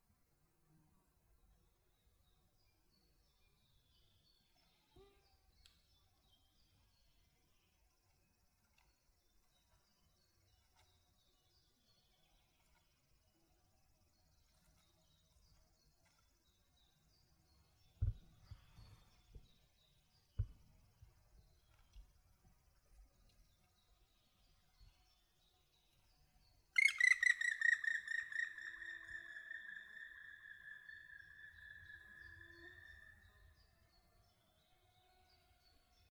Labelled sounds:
Black Woodpecker (Dryocopus martius)
- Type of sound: flight call